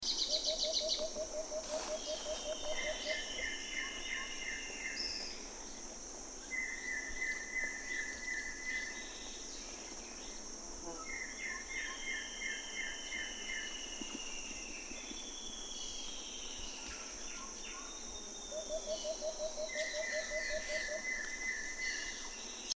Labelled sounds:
Scarlet-hooded Barbet (Eubucco tucinkae)
- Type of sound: song
- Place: Parque estadual Chandless, State of Acre, Brazil
- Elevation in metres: 180
- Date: 2019-05-09 09:30